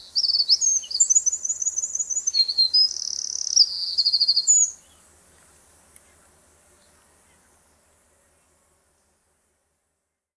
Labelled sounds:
Eurasian Wren (Troglodytes troglodytes)
- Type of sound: song